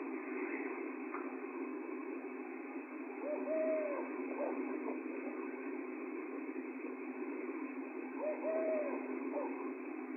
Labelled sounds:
Eurasian Collared Dove (Streptopelia decaocto)